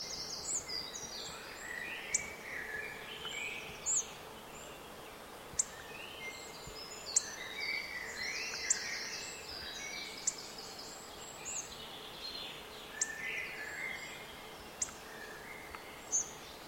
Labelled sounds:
Hawfinch (Coccothraustes coccothraustes)
- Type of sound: call
- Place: Kotten, Winterswijk, Gelderland, Netherlands
- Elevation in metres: 40
- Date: 2017-04-20 08:00